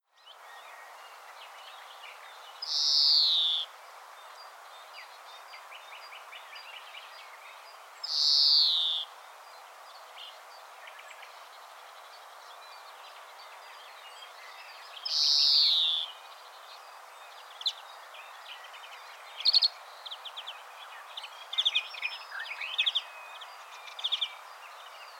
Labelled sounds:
European Greenfinch (Chloris chloris)
- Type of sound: song
- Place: Kreisfreie Stadt Frankfurt am Main (near Frankfurt), Darmstadt, Hessen, Germany
- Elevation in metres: 200
- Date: 2022-05-22 06:00